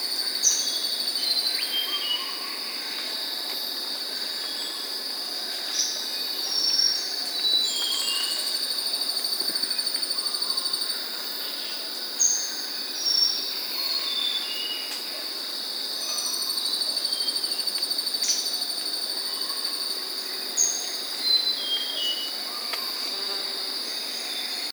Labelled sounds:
Grey-chested Jungle Flycatcher (Cyornis umbratilis)
- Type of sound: song